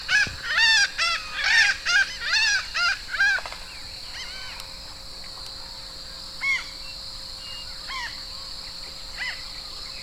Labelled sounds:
Large-billed Tern (Phaetusa simplex)
- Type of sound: call
- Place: Transpantaneira, Mato Grosso, Brazil
- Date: 2005-07-28 08:30
- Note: ID certainty 100%. (Archiv. tape 376 side B track 13 seq. B)